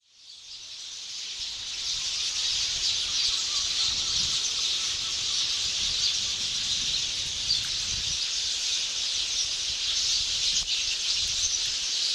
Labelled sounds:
House Sparrow (Passer domesticus)
- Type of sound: call
- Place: Estuário do Âncora, Caminha, Viana do Castelo, Portugal
- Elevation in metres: 0
- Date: 2023-07-16 20:33